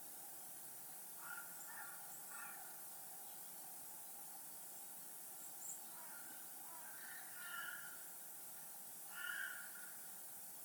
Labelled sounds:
Carrion Crow (Corvus corone)
- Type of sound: call
- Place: Bobingen / Schwettinger -in Bayern, Germany
- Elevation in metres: 516
- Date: 2021-12-26